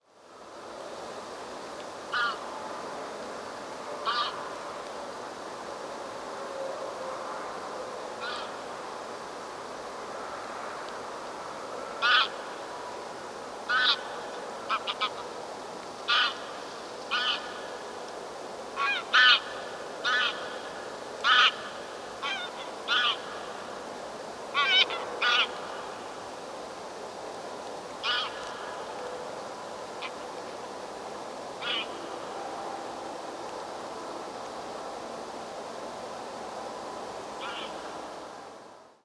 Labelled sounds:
Greylag Goose (Anser anser)
- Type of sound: nocturnal flight call
- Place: Tarnos, Landes, Nouvelle-Aquitaine, France
- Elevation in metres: 40
- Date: 2020-11-24 01:09